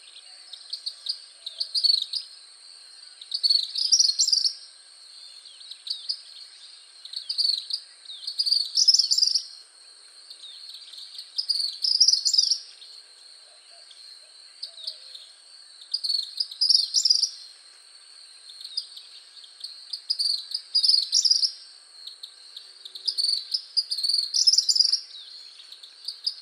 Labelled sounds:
Tropical Kingbird (Tyrannus melancholicus)
- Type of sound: dawn song